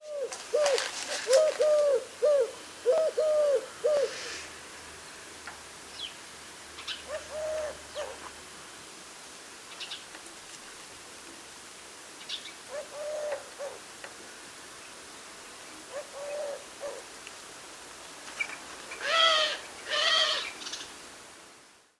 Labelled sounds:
Eurasian Collared Dove (Streptopelia decaocto)
- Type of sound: call, song
- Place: Moirans, France
- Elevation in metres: 220
- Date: 2003-03-03